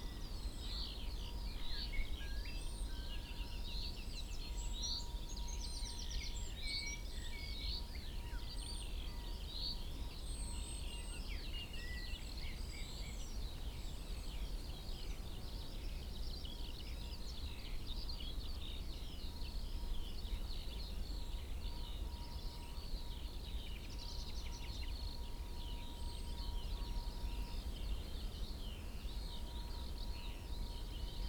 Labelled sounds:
Willow Warbler (Phylloscopus trochilus)
- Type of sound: song